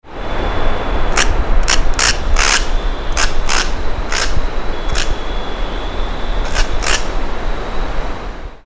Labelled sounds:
Oilbird (Steatornis caripensis)
- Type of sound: call?
- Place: San Pedro, Manu Road, Cusco, Peru
- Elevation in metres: 1400
- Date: 2008-09-18 5:00
- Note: lone bird circling low over road just before dawn